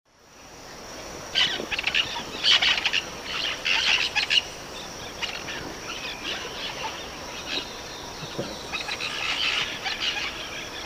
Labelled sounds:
Short-tailed Parrot (Graydidascalus brachyurus)
- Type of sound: call, calls
- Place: Loreto: Río Ucayali, 20 km S of Contanama, Peru
- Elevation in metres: 145
- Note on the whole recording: Moore et al. 2013: Bird Sounds of Ecuador DVD Group of 10 or more perched birds